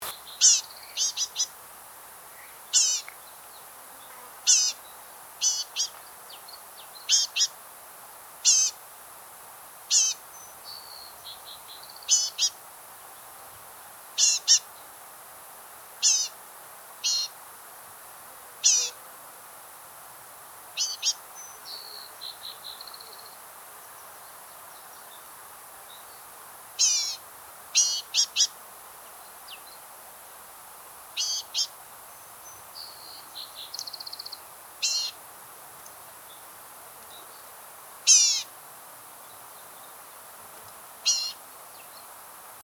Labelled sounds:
Blue-grey Gnatcatcher (Polioptila caerulea)
- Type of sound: call
- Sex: female, male
- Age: adult
- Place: Lincoln Ranch, Bill Williams River, Arizona, United States
- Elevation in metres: 260
- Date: 2022-04-16 06:30
- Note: About 5m away mesquite scrub near riparian